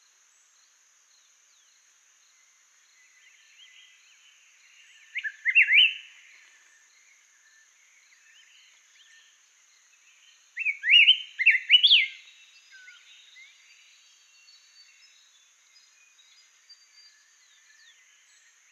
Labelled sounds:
Yellow Grosbeak (Pheucticus chrysopeplus)
- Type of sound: song